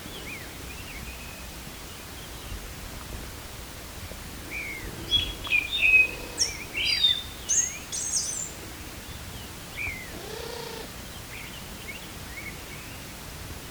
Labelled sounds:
Andean Slaty Thrush (Turdus nigriceps)
- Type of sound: song